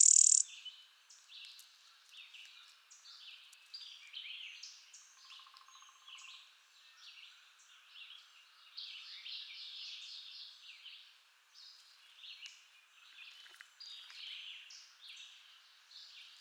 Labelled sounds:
Blue-winged Warbler (Vermivora cyanoptera)
- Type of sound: song